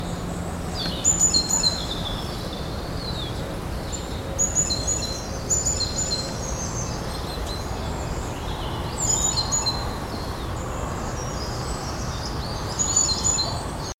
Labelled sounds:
Great Tit (Parus major)
- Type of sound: alarm call
- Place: Vila Real, Vila Real, Portugal
- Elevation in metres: 500
- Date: 2017-02-23 09:00